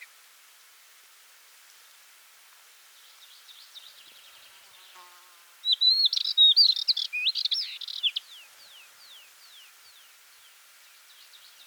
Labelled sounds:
Spectacled Warbler (Curruca conspicillata)
- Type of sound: song